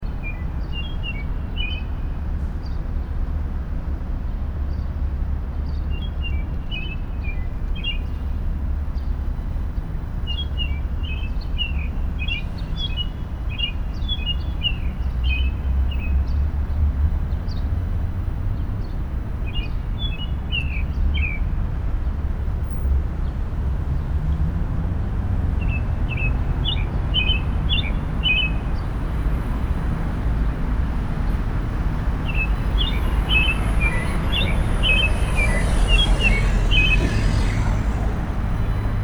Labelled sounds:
American Robin (Turdus migratorius)
- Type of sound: song
- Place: Court Square Park (near New York), Queens County, New York, United States
- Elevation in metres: 10
- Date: 2019-04-14 13:20
- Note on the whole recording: Sorry, I don't know American birds so this is a mistery to me but probably quite common for a local birder. Thnk you for your help